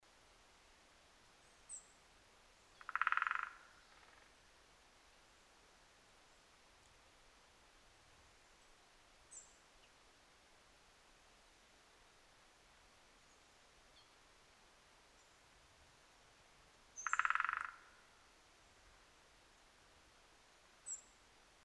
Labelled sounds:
Great Spotted Woodpecker (Dendrocopos major)
- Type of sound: drumming
- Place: Córdoba, Córdoba, Andalucía, Spain
- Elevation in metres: 550
- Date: 2017-11-15
- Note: Grabado en una zona de castañar y olivar cerca de granja